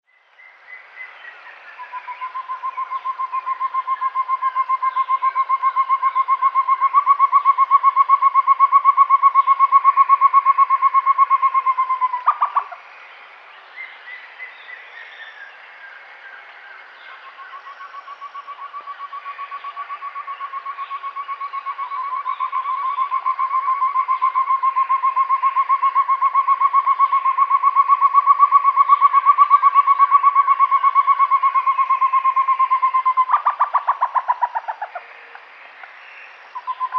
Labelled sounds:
Short-tailed Antthrush (Chamaeza campanisona)
- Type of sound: song
- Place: PN Ybyturuzu, Central, Paraguay
- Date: 2000-08-23